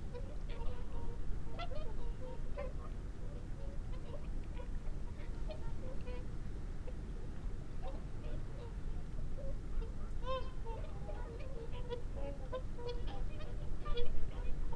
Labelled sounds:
Whooper Swan (Cygnus cygnus)